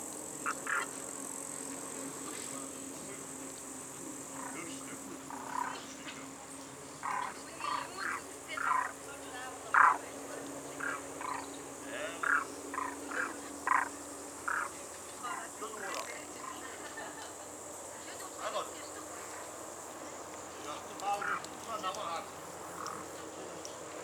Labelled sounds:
Demoiselle Crane (Grus virgo)
- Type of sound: flight call
- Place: Tsagaan Burgaasanii Hüryee, Zereg, Khovd, Mongolia
- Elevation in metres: 1100
- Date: 2022-09-02 17:30